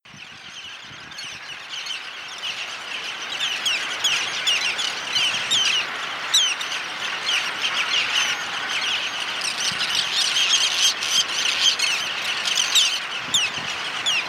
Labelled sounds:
Antarctic Tern (Sterna vittata)
- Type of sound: call, flight call
- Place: Bird Island, South Africa
- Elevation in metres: 10
- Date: 2015-08-11 20:30
- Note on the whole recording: Calls of birds coming into roost in the evening